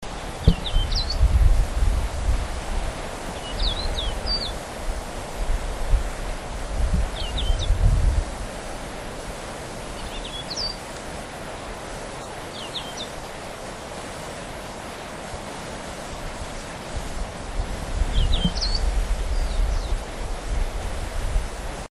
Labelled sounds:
Yellow-fronted Canary (Crithagra mozambica)
- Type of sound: song
- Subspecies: mozambica
- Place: Msambweni, Kenya
- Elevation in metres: 20
- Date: 2011-01-30 00:00